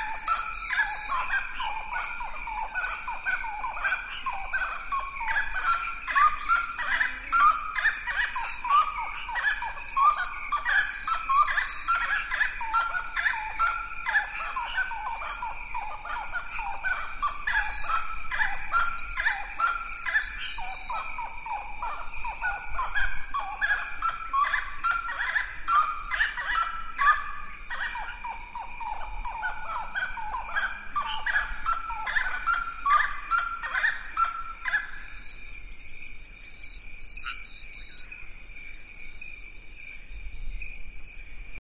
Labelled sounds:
Grey-cowled Wood Rail (Aramides cajaneus)